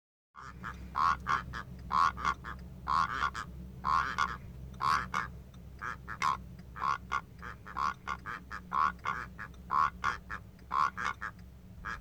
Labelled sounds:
Karoo Korhaan (Eupodotis vigorsii)
- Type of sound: call
- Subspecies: vigorsii
- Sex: female, male
- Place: Beaufort West, Central Karoo DC, Western Cape, South Africa
- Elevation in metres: 900
- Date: 2016-12-04 16:34
- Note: Male and female in duet standing still on the ground